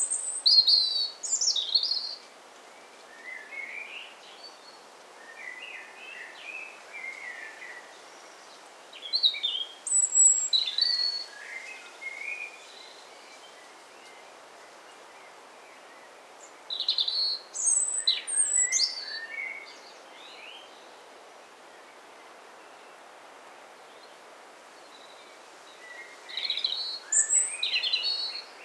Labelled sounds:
European Robin (Erithacus rubecula)
- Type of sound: song